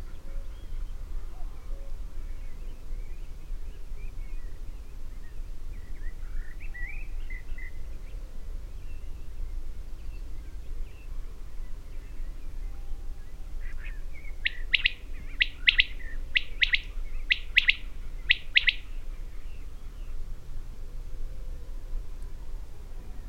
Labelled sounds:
Common Quail (Coturnix coturnix)
- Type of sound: call